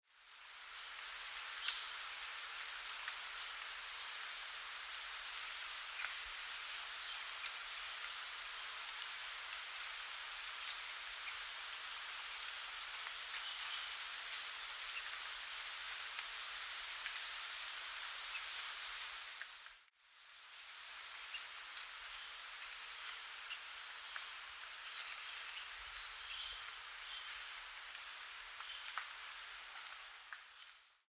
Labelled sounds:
Blue-whiskered Tanager (Tangara johannae)
- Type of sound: call
- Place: Esmeraldas: Guadual, Río Cayapas, Ecuador
- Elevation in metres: 80
- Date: 1998-08-20